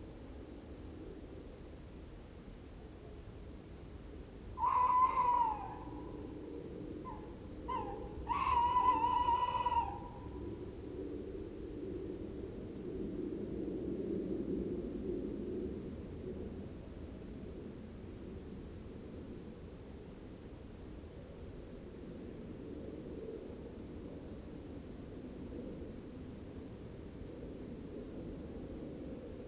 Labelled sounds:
Tawny Owl (Strix aluco)